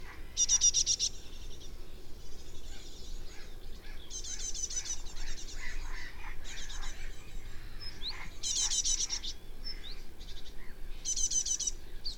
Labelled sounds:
Great Tit (Parus major)
- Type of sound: call
- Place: Hensies, Hainaut, Wallonie, Belgium
- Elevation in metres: 20
- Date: 2020-06-02 10:00